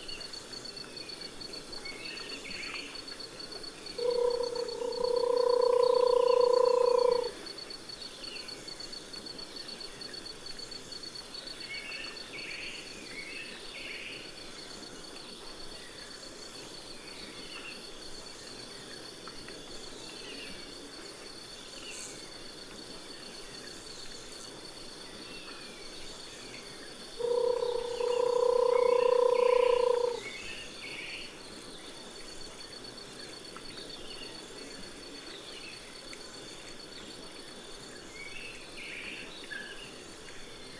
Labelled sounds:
West Peruvian Screech Owl (Megascops roboratus)
- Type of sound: song